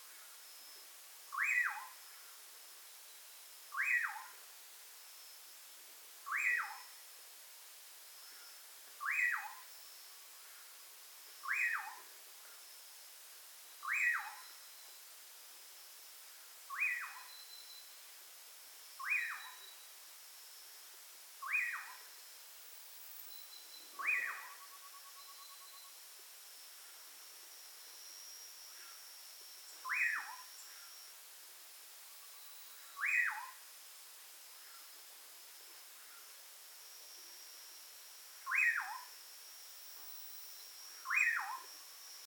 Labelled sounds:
Pauraque (Nyctidromus albicollis)
- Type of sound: song